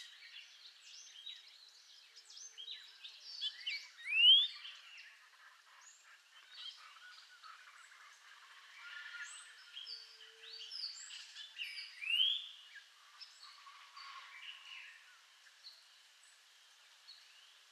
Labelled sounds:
Cinnamon-bellied Saltator (Saltator grandis)